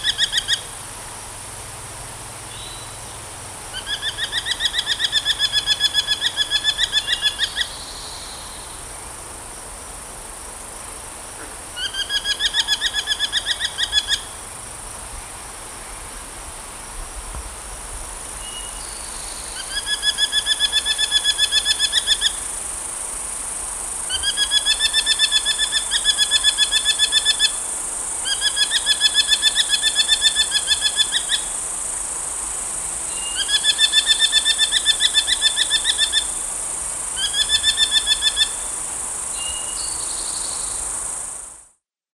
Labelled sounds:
Merlin (Falco columbarius)